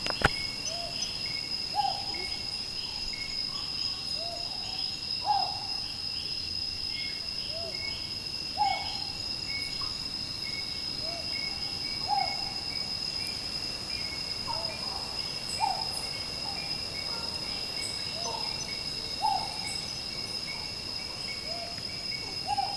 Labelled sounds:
Luzon Hawk-Owl (Ninox philippensis)
- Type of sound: call
- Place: Sibaliw Research Station Panay, Philippines
- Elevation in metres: 700
- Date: 2018-04-20 19:00